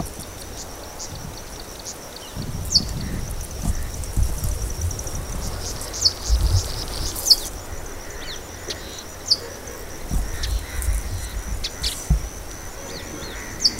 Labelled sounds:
Sind Sparrow (Passer pyrrhonotus)
- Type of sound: call